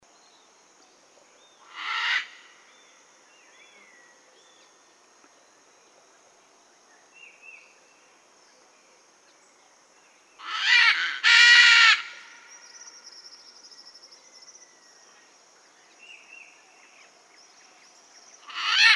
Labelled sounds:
Red-and-green Macaw (Ara chloropterus)
- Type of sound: call
- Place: Serra dos Carajás. Águas Claras, Brazil
- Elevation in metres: 390
- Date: 2002-02-01
- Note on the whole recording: Terra firme forest. Calls by bird in emergent c.100m away. Mate's head was sticking out of a hole in the same tree